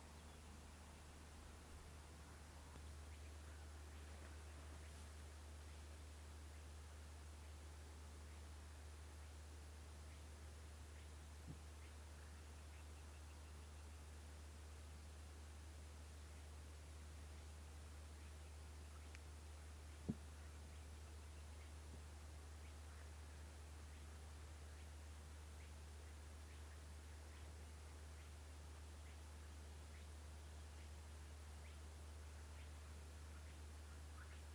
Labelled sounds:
Spotted Crake (Porzana porzana)
- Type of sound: song